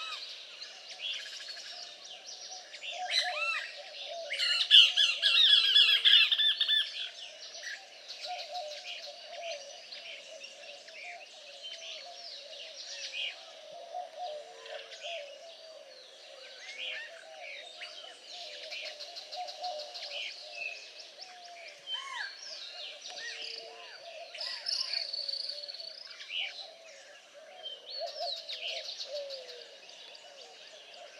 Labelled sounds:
Cassin's Kingbird (Tyrannus vociferans)
- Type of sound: call